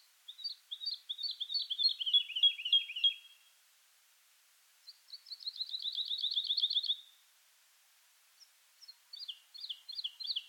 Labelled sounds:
Woodlark (Lullula arborea)
- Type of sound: song